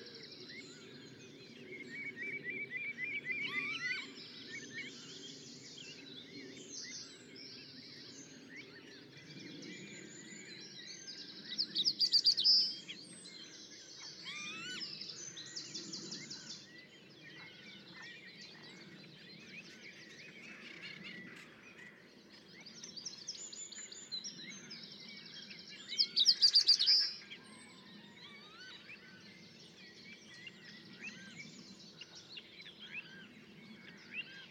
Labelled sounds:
Common Reed Bunting (Emberiza schoeniclus)
- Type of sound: song